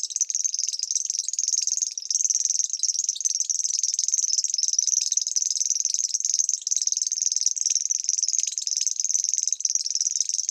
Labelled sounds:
Common Grasshopper Warbler (Locustella naevia)